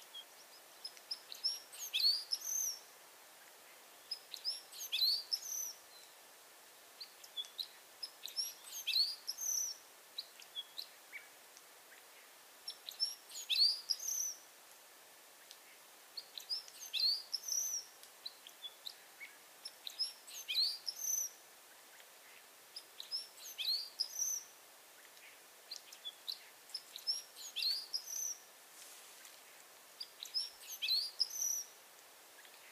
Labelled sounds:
Red Crossbill (Loxia curvirostra)
- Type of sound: song